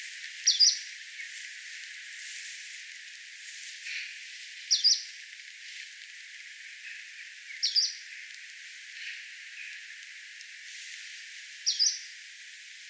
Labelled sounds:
Hume's Leaf Warbler (Phylloscopus humei)
- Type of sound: call
- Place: Geldermalsen, West Betuwe, Gelderland, Netherlands
- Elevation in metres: 10
- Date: 2020-11-29 12:07